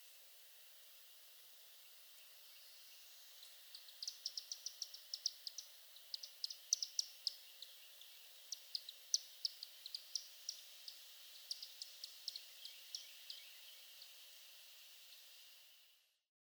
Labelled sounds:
Chimney Swift (Chaetura pelagica)
- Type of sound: flight call